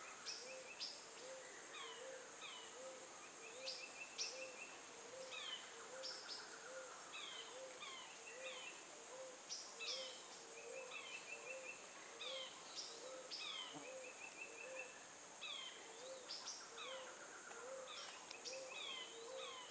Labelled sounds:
Ruddy Ground Dove (Columbina talpacoti)
- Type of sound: song
- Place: Floresta Estadual do Antimary - Sena Madureira, Acre, Brazil
- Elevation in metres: 200
- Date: 2017-03-15 10:00